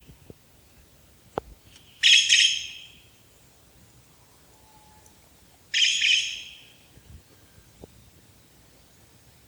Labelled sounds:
Grey Currawong (Strepera versicolor)
- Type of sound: call
- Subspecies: arguta
- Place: Tugrah, Devonport City Council, Tasmania, Australia
- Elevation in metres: 60
- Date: 2017-04-13 11:30